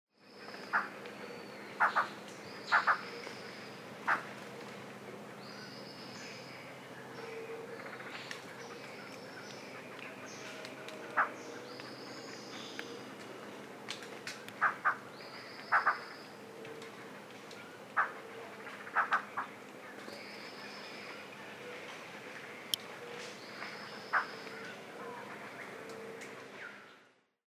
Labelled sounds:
White-shouldered Antshrike (Thamnophilus aethiops)
- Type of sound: call
- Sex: female, male
- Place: Sinop, cortado, Mato Grosso, Brazil
- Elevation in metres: 300
- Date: 2016-08-02 08:30
- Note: Thank you Marcus, for identification